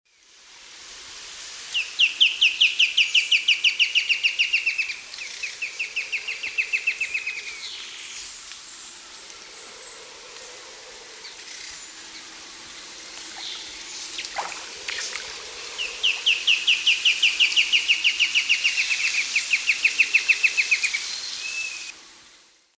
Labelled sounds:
Moustached Antwren (Myrmotherula ignota)
- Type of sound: call, duet
- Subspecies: obscura
- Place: Sucumbíos: Imuyacocha (Lagartococha), Ecuador
- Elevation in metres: 190